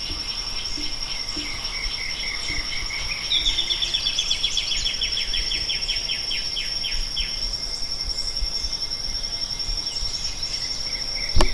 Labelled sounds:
White-bellied Antbird (Myrmeciza longipes)
- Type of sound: song
- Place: Guaduas, Cundinamarca, Colombia
- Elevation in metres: 1200
- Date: 2017-02-12 08:00
- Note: Another cut of the same individual from XC380228